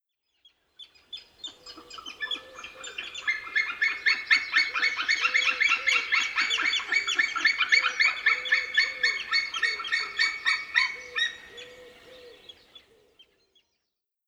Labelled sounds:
White-tailed Eagle (Haliaeetus albicilla)
- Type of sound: call
- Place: Fårskäret, Nordmaling Municipality, Västerbottens län, Sweden
- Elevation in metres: 0
- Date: 2021-05-13 04:30